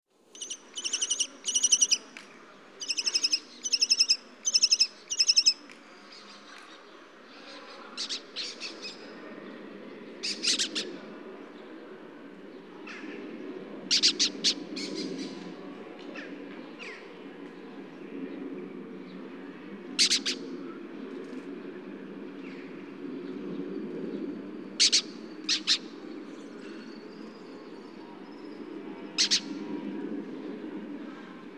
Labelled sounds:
Lesser Kestrel (Falco naumanni)
- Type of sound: begging call, flight call
- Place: Cáceres (near Cáceres), Cáceres, Extremadura, Spain
- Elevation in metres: 460
- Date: 1995-07-03